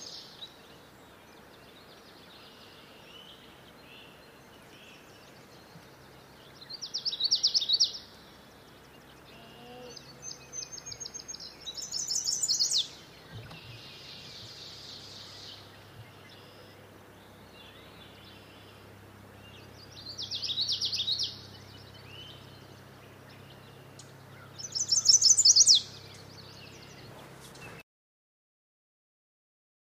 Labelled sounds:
Chestnut-sided Warbler (Setophaga pensylvanica)
- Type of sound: song